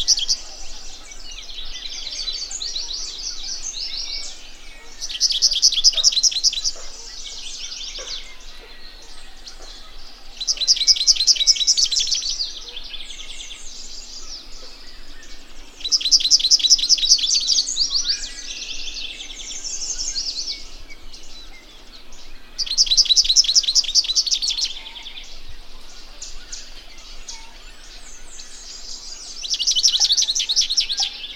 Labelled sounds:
American Goldfinch (Spinus tristis)
- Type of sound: song